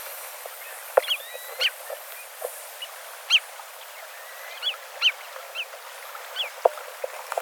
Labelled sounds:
Marsh Sandpiper (Tringa stagnatilis)
- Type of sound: call
- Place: Narin Nuur, Dornod, Mongolia
- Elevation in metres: 600
- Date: 2019-07-17 09:00